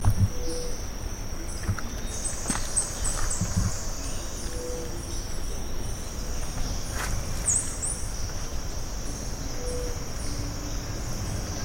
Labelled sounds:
Grey-fronted Dove (Leptotila rufaxilla)
- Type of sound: song
- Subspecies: dubusi
- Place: Maycu NR, Zamora Chinchipe, Ecuador
- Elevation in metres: 1000
- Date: 2020-01-31 17:37